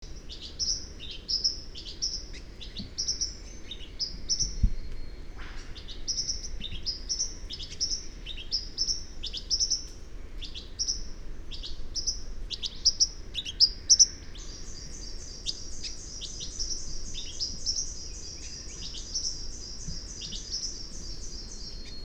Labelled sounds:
Brown Gerygone (Gerygone mouki)
- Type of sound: song
- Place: Lamington National Park (near O'reilly), Queensland, Australia
- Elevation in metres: 900
- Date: 2011-10-24 07:00